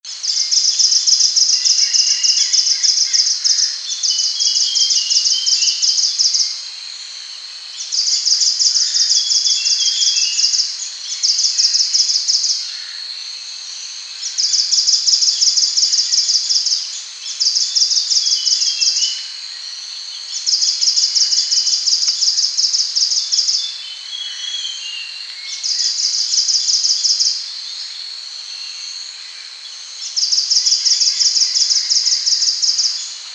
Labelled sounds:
Chapin's Apalis (Apalis chapini)
- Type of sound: song
- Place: Nyumbanitu, Udzungwa Mts, Iringa Region, Tanzania
- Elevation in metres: 1720
- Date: 1992-03-23 06:25
- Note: Here "poor" song with only very little "disturbing" call notes from the (fe)male(?)